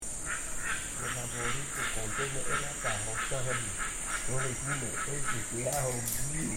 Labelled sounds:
White-thighed Hornbill (Bycanistes albotibialis)
- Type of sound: song
- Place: Lobeke National park, Gran Savanna camp, Cameroon
- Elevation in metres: 400
- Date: 2019-03-14 17:30
- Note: Same group as other recordings, but half an hour later